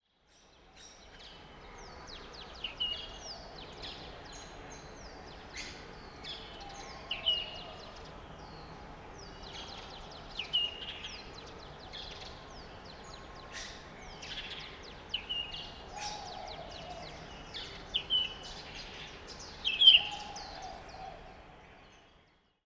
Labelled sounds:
Sooty-headed Bulbul (Pycnonotus aurigaster)
- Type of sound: call
- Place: Tianlin Community, Shanghai, China
- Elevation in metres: 10
- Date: 2024-03-07 08:57